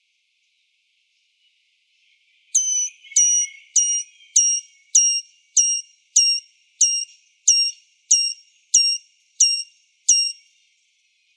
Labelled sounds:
Violet-crowned Hummingbird (Leucolia violiceps)
- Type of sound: song